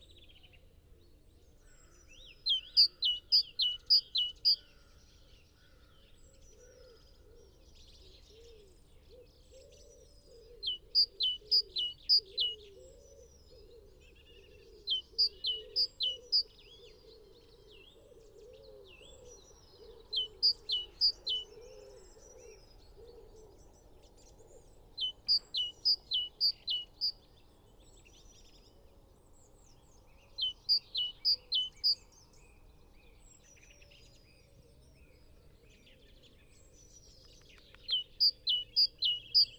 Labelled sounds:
Great Tit (Parus major)
- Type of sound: call